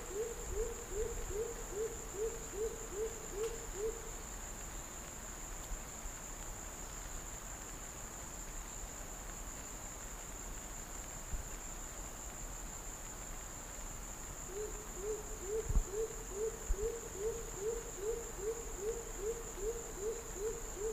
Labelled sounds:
Lemon Dove (Columba larvata)
- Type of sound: song